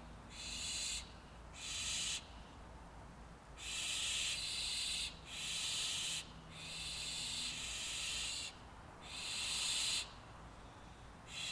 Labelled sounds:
Western Barn Owl (Tyto alba)